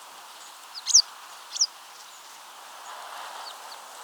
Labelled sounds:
Western Yellow Wagtail (Motacilla flava)
- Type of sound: flight call, migrating bird
- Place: Cap Leucate, Leucate, Langeudoc-Rousillon, France
- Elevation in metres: 40
- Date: 2018-05-19 06:30